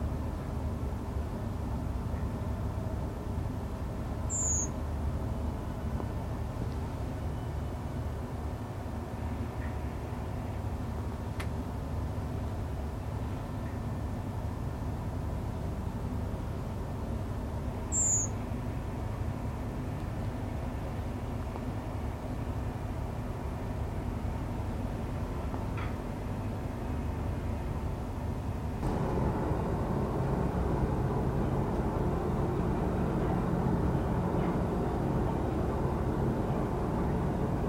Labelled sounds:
Redwing (Turdus iliacus)
- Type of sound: call